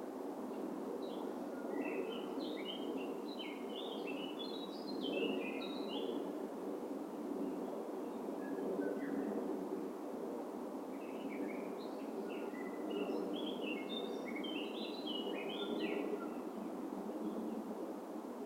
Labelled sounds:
Eurasian Blackcap (Sylvia atricapilla)
- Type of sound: song